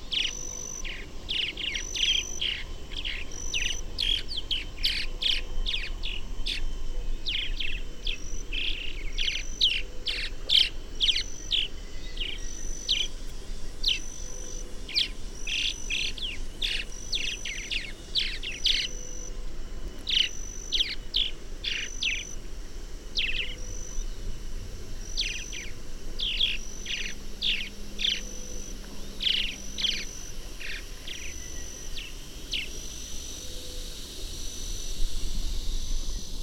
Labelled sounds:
Grey-breasted Martin (Progne chalybea)
- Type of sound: call